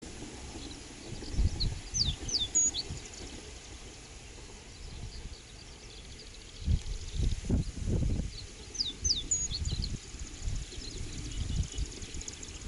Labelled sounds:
Japanese Reed Bunting (Emberiza yessoensis)
- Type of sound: call
- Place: Tonosho, Katori District, Chiba, Japan
- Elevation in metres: 10
- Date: 2018-05-29 13:28
- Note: I think this should be Ochre-rumped Reed Bunting. I've seen those nearby but i'm not 100% certain